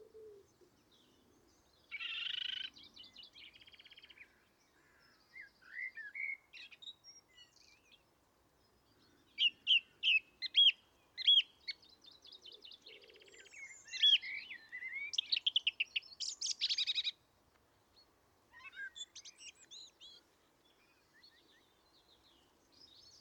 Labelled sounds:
Song Thrush (Turdus philomelos)
- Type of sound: song